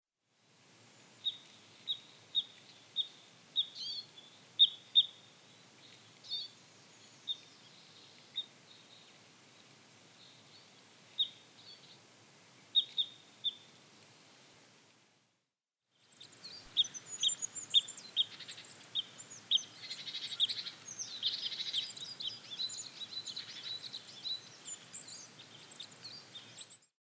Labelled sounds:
Parrot Crossbill (Loxia pytyopsittacus)
- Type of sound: flight call
- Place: Hornbäcken, Östervåla area, Uppland, Sweden
- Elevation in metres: 70
- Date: 2013-03-16 08:30
- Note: Flight calls, could be the same birds as on XC125670. A few flight calls of Type C Common Crossbill in beginning and end of the second fragment